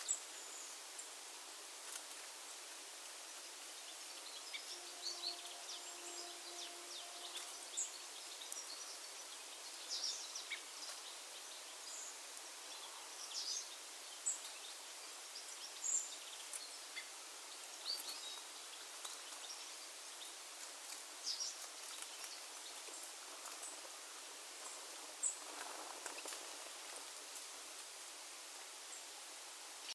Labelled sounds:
Redwing (Turdus iliacus)
- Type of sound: call